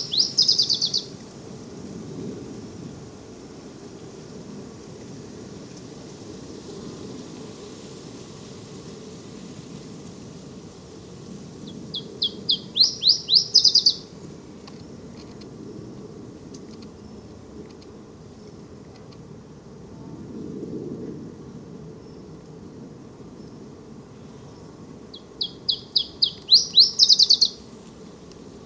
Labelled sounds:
Iberian Chiffchaff (Phylloscopus ibericus)
- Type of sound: song